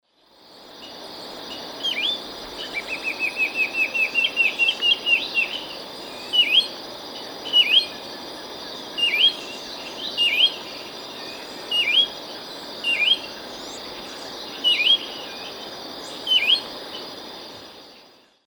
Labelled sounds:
Yellow-cheeked Becard (Pachyramphus xanthogenys)
- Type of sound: call, song
- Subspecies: xanthogenys
- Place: Zamora-Chinchipe: S of Palanda, Ecuador
- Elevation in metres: 1200